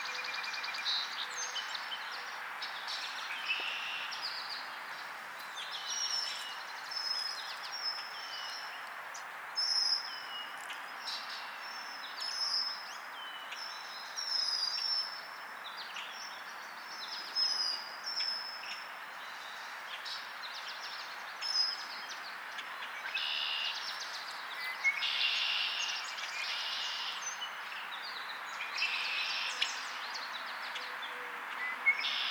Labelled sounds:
Red-winged Blackbird (Agelaius phoeniceus)